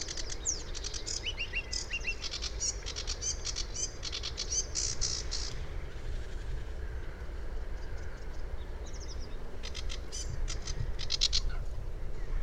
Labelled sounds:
Sedge Warbler (Acrocephalus schoenobaenus)